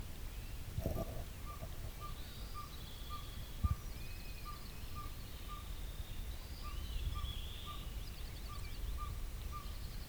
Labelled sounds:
Mountain Pygmy Owl (Glaucidium gnoma)
- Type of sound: song
- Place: Mt. Hopkins Road, near 9 KM marker, United States
- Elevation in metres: 1900
- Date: 2015-04-24 05:00
- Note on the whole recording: Was doing stationary owl/nightjar census. WHSO sang spontaneously, as did COPO and GHOW. Up to 3 WHSO at once. The Mountain Pygmy-owl responded to a tape after a couple minutes. Habitat: ~2000 meter elevation, oak and juniper forest. Some scattered small pines. Bird was above a small canyon that contained running water